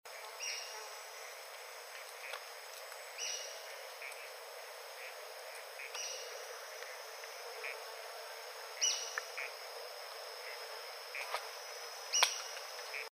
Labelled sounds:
White-crested Spadebill (Platyrinchus platyrhynchos)
- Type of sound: call
- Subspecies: platyrhynchos
- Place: Almeirim/Pará, Brazil
- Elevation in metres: 80
- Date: 2011-07-26 09:00